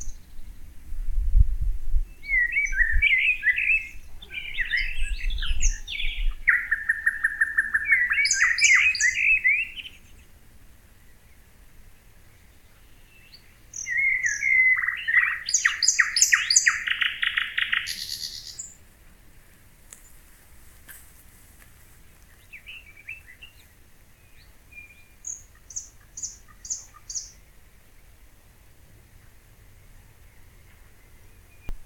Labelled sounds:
Thrush Nightingale (Luscinia luscinia)
- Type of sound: song